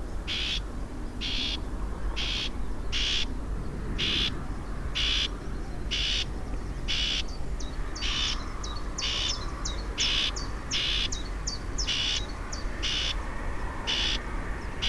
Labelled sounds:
Common Whitethroat (Curruca communis)
- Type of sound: alarm call